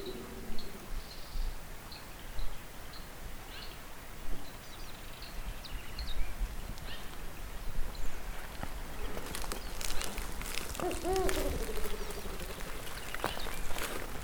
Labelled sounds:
Lesser Horned Owl (Bubo magellanicus)
- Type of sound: song